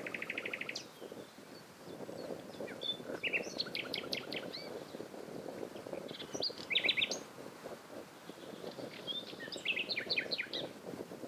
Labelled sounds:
Common Nightingale (Luscinia megarhynchos)
- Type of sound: song